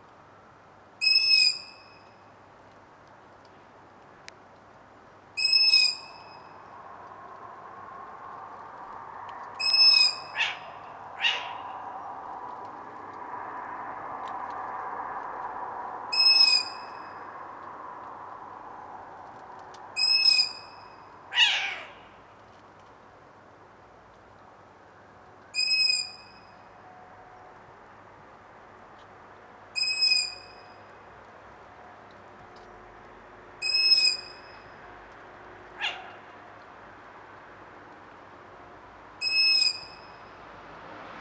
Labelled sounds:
Long-eared Owl (Asio otus)